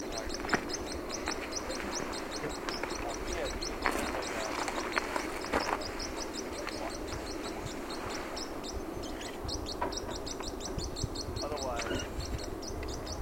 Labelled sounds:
Thorn-tailed Rayadito (Aphrastura spinicauda)
- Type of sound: call
- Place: Torres de Paine (near Estancia Pudeto), Ultima Esperanza, Región de Magallanes y de la Antártica Chilena, Chile
- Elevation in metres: 40
- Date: 2017-04-07 08:32